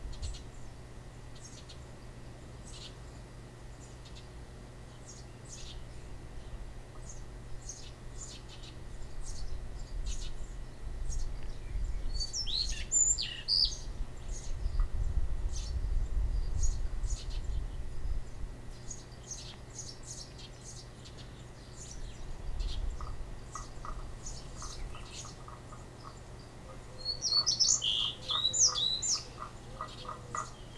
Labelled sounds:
Common Redstart (Phoenicurus phoenicurus)
- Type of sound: song